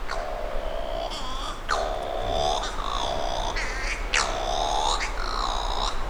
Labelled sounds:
Scopoli's Shearwater (Calonectris diomedea)
- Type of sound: song
- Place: Île de Port-Cros, Hyères, Var, Provence-Alpes-Côte d'Azur, France
- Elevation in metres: 0
- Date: 2023-05-25 00:30